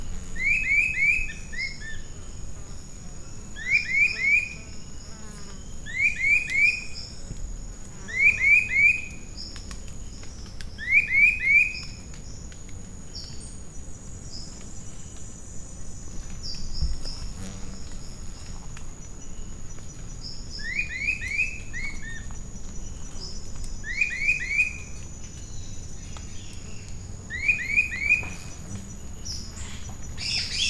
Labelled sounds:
Citron-bellied Attila (Attila citriniventris)
- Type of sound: song
- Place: Piedritas, Pando, BO, Bolivia
- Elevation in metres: 150
- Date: 2005-11-01 06:42
- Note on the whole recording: Habitat: Stunted forest. Weather: Hot, humid. Perch height: 10m. Distance to observer: 8m. Id-ed by: Voice+sight. Sex of main vocalizer: ?. Number vocalizing: 1